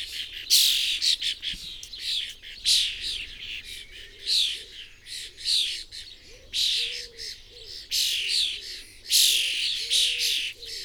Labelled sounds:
Common Starling (Sturnus vulgaris)
- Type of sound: call